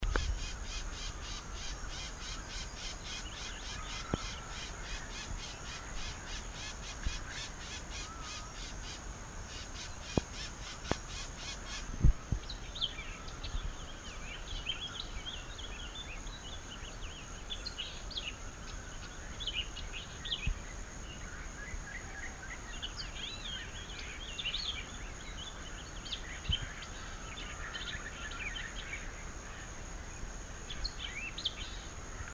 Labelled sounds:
White-eyed Vireo (Vireo griseus)
- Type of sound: call, song
- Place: Rancho Cielito, Tamaulipas, Mexico
- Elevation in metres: 140
- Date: 1989-08-11
- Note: Scold, song from same individual at field edge